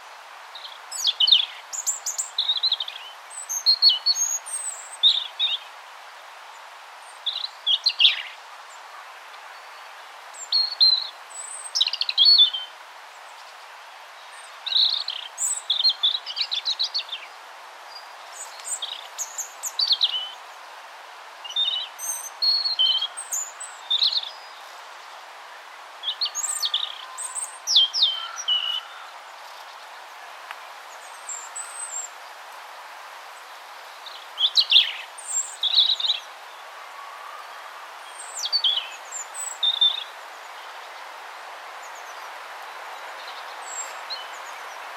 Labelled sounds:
European Robin (Erithacus rubecula)
- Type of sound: subsong